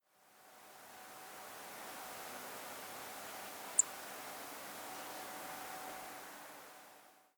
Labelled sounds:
Song Thrush (Turdus philomelos)
- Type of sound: nocturnal flight call
- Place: Hoboken, Antwerpen, Vlaanderen, Belgium
- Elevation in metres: 10
- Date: 2020-04-11 01:00